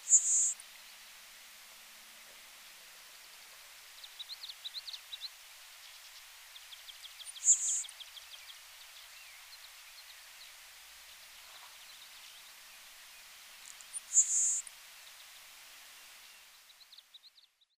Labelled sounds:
LeConte's Sparrow (Ammospiza leconteii)
- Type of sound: song